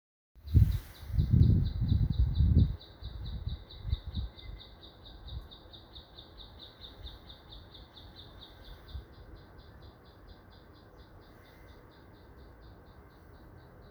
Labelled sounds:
Plain-winged Woodcreeper (Dendrocincla turdina)
- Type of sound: song
- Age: adult
- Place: Parque Nacional Iguazú, Misiones, Argentina
- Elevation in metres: 190
- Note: En Selva secundaria siguiendo clan de Sapajus nigritus